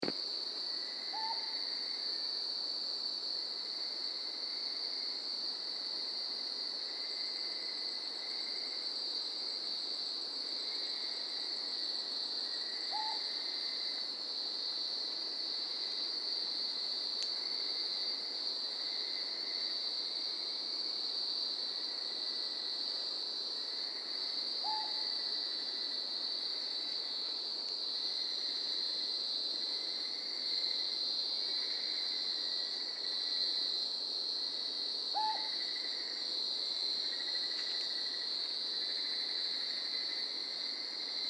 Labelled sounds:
Sunda Scops Owl (Otus lempiji)
- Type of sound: call
- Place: Singapore central catchment reserve, Singapore
- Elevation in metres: 30
- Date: 2016-11-03 19:03
- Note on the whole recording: about 20 feet up in palm tree just after dark